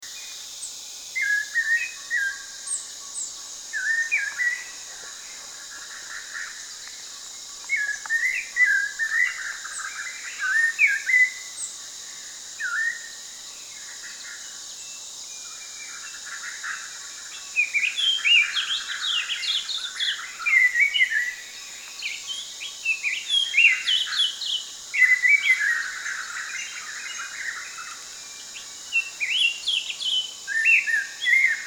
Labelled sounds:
Red-capped Robin-Chat (Cossypha natalensis)
- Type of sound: song
- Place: Nkwadzi Hills Forest, Nkhata Bay, Northern Region, Malawi
- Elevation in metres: 550
- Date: 2023-10-04